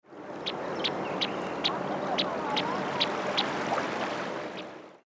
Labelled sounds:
Red-capped Plover (Charadrius ruficapillus)
- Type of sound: call
- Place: Cairns, Queensland, Australia
- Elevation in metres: 0
- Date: 2015-08-09 07:00
- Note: habitat: beach in urban area